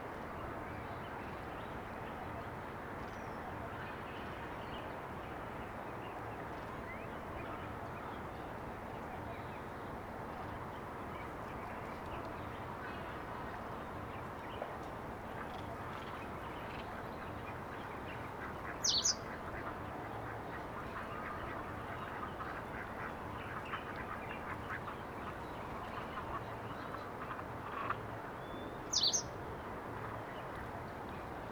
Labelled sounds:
White Wagtail (Motacilla alba)
- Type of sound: call